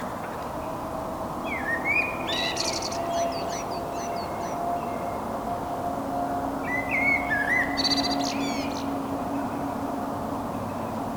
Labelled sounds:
Common Blackbird (Turdus merula)
- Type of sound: song